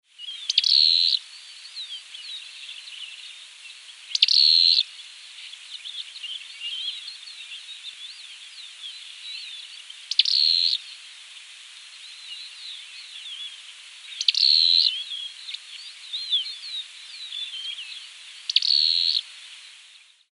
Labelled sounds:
Yellow-billed Tit-Tyrant (Anairetes flavirostris)
- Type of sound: song
- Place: Ruinas de Quilmes, Tucuman, Argentina
- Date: 1995-01-06